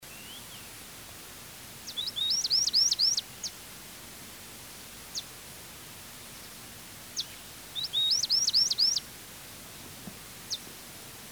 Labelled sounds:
Plumbeous Sierra Finch (Geospizopsis unicolor)
- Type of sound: song
- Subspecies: tucumana
- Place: Salta: Valle Encantado, Argentina
- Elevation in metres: 3090
- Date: 2017-03-19 07:16
- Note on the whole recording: From top of boulder